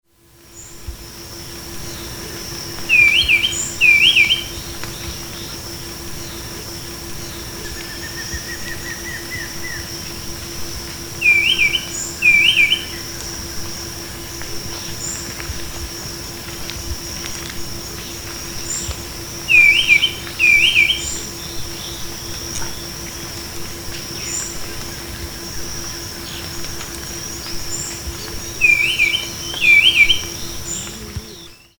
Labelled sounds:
Black-capped Becard (Pachyramphus marginatus)
- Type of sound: song
- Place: Anavilhanas Jungle Lodge, municipality of Novo Airão, right bank of Ne, Brazil
- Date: 2007-08-23 07:00